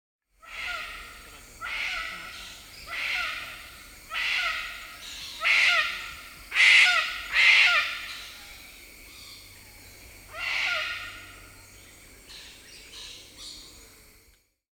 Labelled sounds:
Sulphur-crested Cockatoo (Cacatua galerita)
- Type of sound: call
- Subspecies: triton
- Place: near Malagufuk, Klasow Valley, Sorong, Papua Barat, Indonesia
- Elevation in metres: 100
- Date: 2019-08-17 09:30